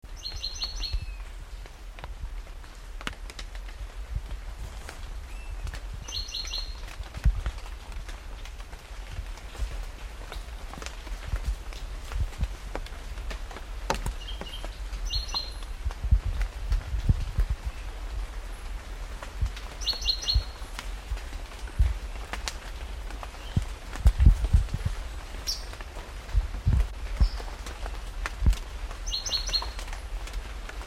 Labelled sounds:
Orange-bellied Euphonia (Euphonia xanthogaster)
- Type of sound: call
- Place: Loma Alta, Guayas, Ecuador
- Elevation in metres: 250
- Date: 2006-09-10 8:00